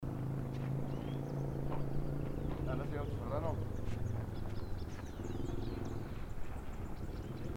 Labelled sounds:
Black-billed Shrike-Tyrant (Agriornis montanus)
- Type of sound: song
- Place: Abra Pampa, Jujuy, Argentina
- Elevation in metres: 3480
- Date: 2012-02-15 07:00
- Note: In the background, very far